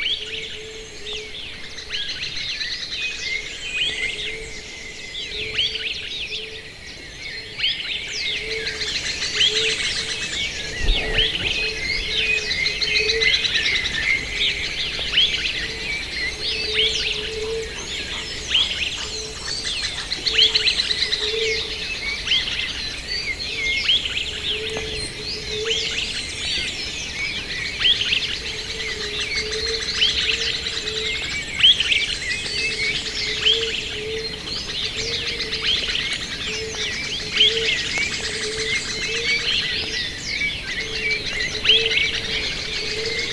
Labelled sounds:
Streaked Flycatcher (Myiodynastes maculatus)
- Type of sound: dawn song